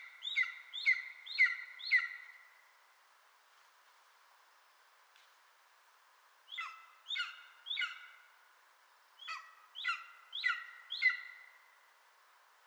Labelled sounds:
Golden Eagle (Aquila chrysaetos)